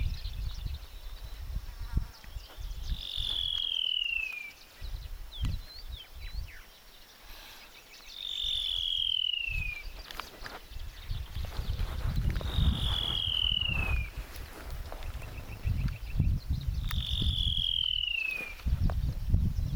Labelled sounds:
African Rock Pipit (Anthus crenatus)
- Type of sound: song